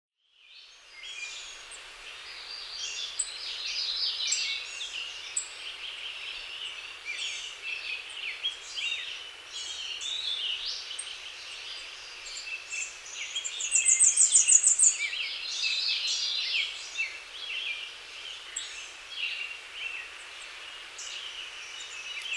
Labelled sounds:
Cape May Warbler (Setophaga tigrina)
- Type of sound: call, song
- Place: Elkins Park, PA, United States
- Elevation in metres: 60
- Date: 2013-05-15 07:30